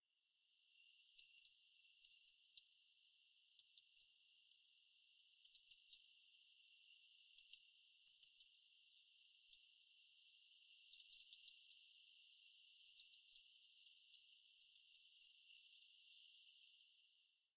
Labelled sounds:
European Robin (Erithacus rubecula)
- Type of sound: alarm call
- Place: Heide-Südost, Dithmarschen, Schleswig-Holstein, Germany
- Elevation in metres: 10
- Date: 2013-10-20 09:44
- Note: Sound trapped in my garden